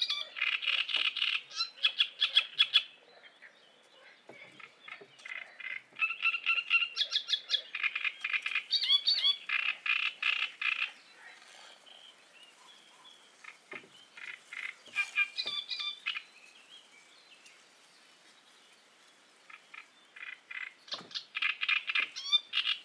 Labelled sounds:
Great Reed Warbler (Acrocephalus arundinaceus)
- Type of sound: song